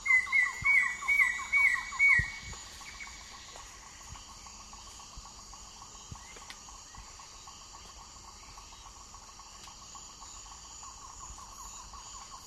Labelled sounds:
Cocha Antshrike (Thamnophilus praecox)
- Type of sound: song
- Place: Sani lodge, Napo, Ecuador
- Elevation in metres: 200
- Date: 2006-11-28 10:00
- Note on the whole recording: loud song is white-shouldered antbird, Cocha Antshrike in the background